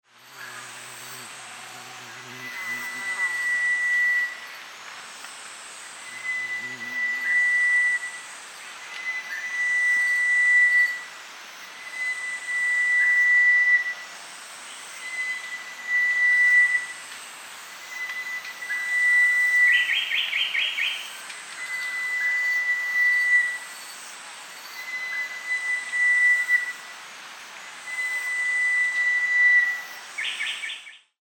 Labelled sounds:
Hooded Monarch (Symposiachrus manadensis)
- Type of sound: call
- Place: Frieda River Plains, East Sepik Province, Papua New Guinea
- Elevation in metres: 50
- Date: 2010-06-10 09:15